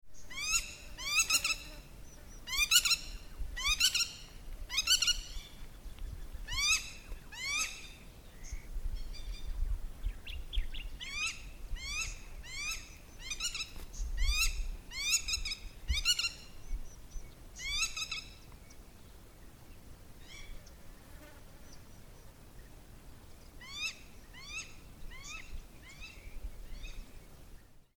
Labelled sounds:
African Wattled Lapwing (Vanellus senegallus)
- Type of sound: alarm call
- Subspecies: senegallus
- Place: Gonse Forest, Burkina Faso
- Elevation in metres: 280
- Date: 2010-05-22 16:00